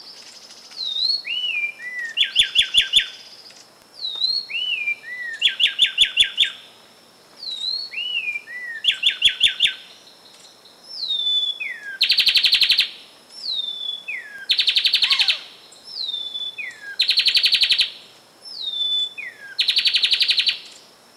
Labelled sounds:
Coraya Wren (Pheugopedius coraya)
- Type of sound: song
- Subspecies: barrowcloughiana
- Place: Lower escalera, Bolivar, Venezuela
- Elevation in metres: 200
- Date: 2002-07-26 06:00
- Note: ID certainty 100%. (Archiv. tape 153 side A track 27 seq. A)